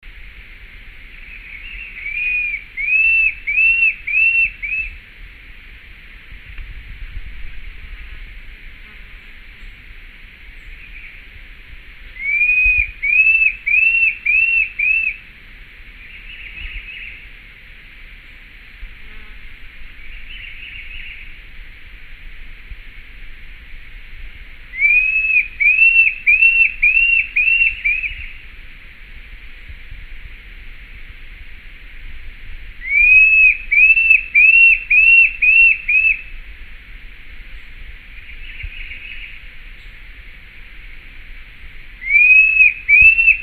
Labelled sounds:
Tufted Antshrike (Mackenziaena severa)
- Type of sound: song
- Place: Brazil Foz Rio Monte Alegre, Chapecó, Santa Catarina, Brazil
- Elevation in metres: 500
- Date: 2010-04-17 10:00